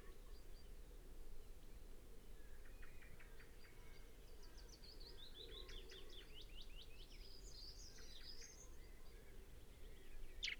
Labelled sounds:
Eurasian Blackcap (Sylvia atricapilla)
- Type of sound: song